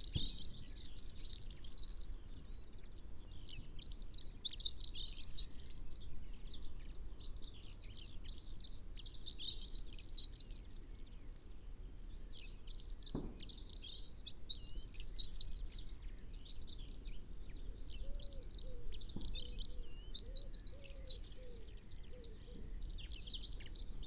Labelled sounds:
Corn Bunting (Emberiza calandra)
- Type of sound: song